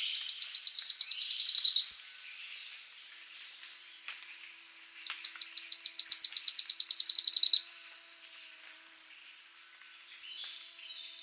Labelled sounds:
Roraiman Antbird (Myrmelastes saturatus)
- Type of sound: song